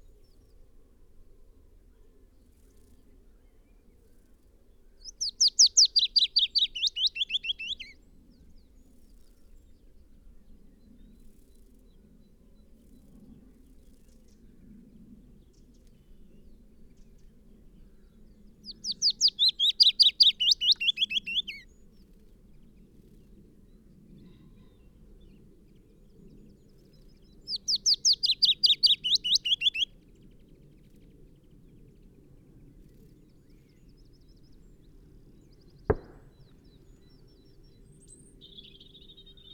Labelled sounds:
Willow Warbler (Phylloscopus trochilus)
- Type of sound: song